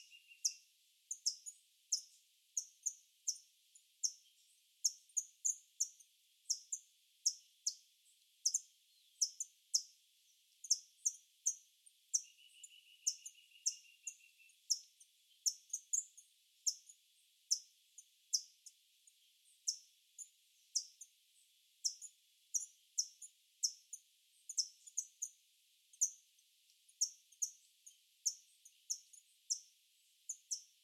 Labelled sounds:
Paradise Tanager (Tangara chilensis)
- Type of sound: call
- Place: Copalinga Lodge (Zamora - Zamora Chinchipe), Ecuador
- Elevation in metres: 950
- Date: 2015-01-02 11:00
- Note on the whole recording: contact calls